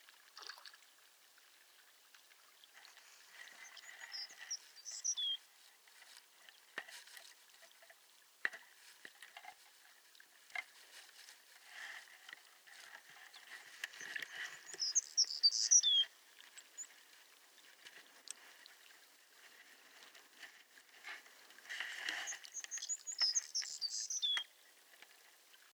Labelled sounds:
Savannah Sparrow (Passerculus sandwichensis)
- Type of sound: song